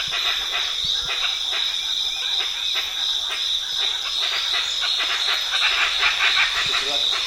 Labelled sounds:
Speckled Chachalaca (Ortalis guttata)
- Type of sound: call, song
- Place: Lago Lindo, San Martin, Peru
- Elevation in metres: 650
- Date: 2014-05-21 10:00